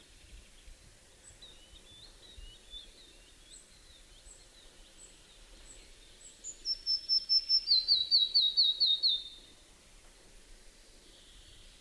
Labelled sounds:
Red-breasted Flycatcher (Ficedula parva)
- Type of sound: song